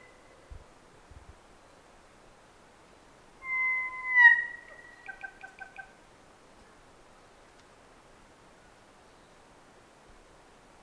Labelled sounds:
North Island Kokako (Callaeas wilsoni)